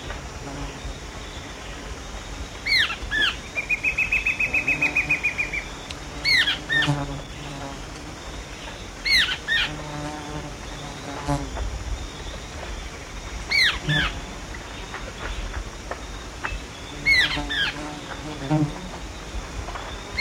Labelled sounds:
Western Fire-eye (Pyriglena maura)